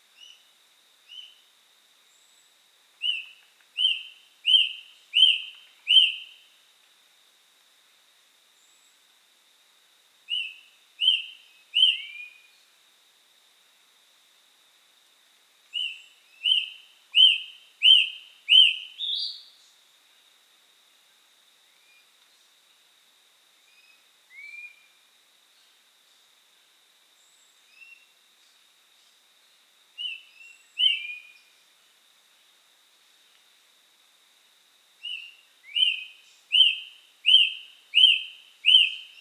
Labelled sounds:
Rusty-breasted Cuckoo (Cacomantis sepulcralis)
- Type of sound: song